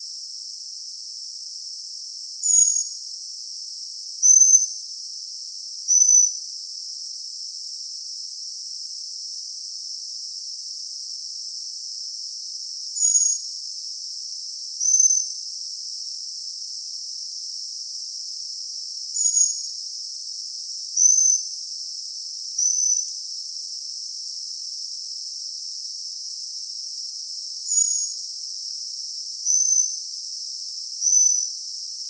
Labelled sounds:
Pygmy Cupwing (Pnoepyga pusilla)
- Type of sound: song
- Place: Gede Pangrango National Park (blue lake to air panas), West Java Province, Java, Indonesia
- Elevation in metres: 1700
- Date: 2023-04-03 11:00